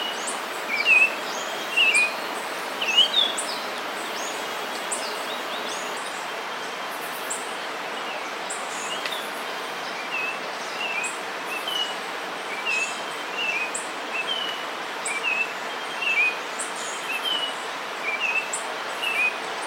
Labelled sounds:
Buff-throated Saltator (Saltator maximus)
- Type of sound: song